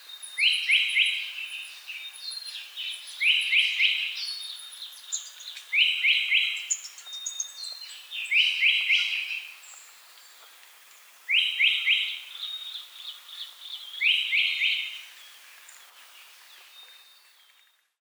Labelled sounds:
Dusky Long-tailed Cuckoo (Cercococcyx mechowi)
- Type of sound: song